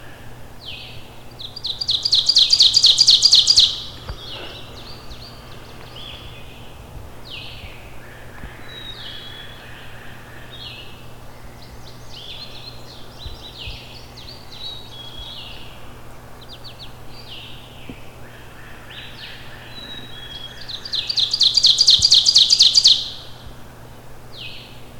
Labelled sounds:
Ovenbird (Seiurus aurocapilla)
- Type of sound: song
- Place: Michigan, Stinchfield Woods, United States
- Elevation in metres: 300
- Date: 2007-06-07